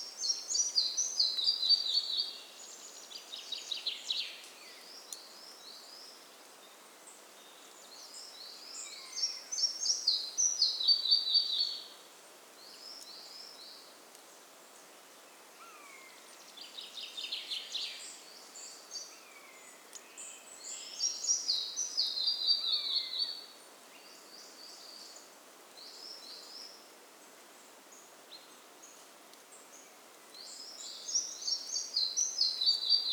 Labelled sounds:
Red-breasted Flycatcher (Ficedula parva)
- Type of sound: song